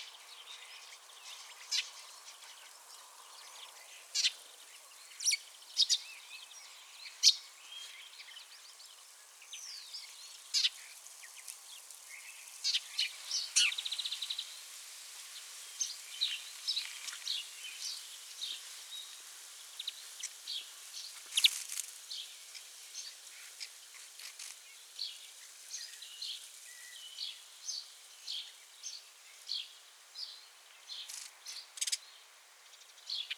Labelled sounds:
Eurasian Tree Sparrow (Passer montanus)